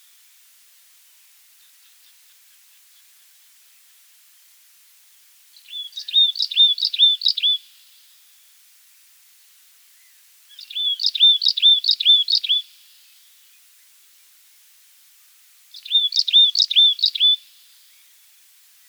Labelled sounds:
Mexican Chickadee (Poecile sclateri)
- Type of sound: song